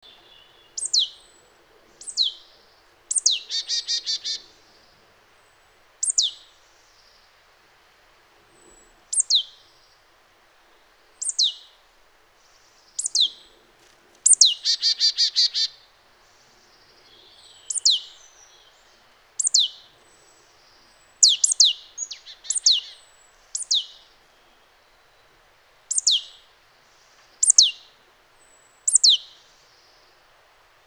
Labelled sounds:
Marsh Tit (Poecile palustris)
- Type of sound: alarm call, call
- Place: Grimault, Yonne, Burgandy, France
- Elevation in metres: 190
- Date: 2006-04-03